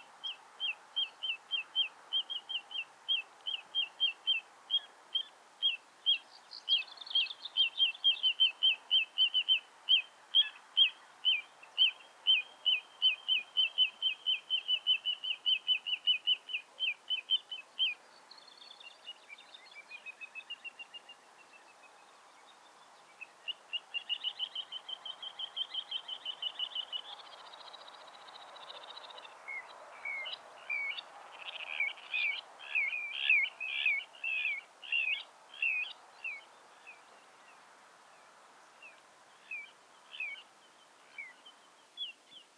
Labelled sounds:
Little Ringed Plover (Charadrius dubius)